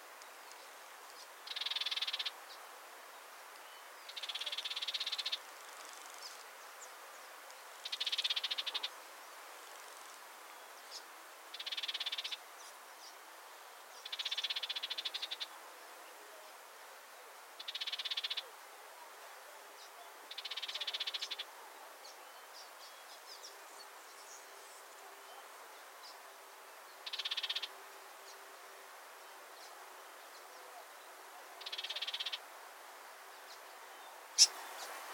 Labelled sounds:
Arabian Warbler (Curruca leucomelaena)
- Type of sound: call